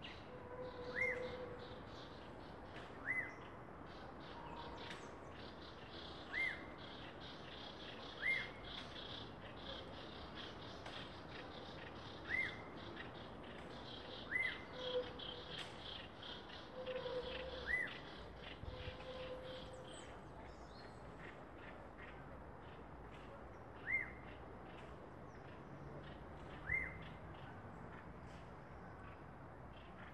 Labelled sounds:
Black-backed Puffback (Dryoscopus cubla)
- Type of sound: call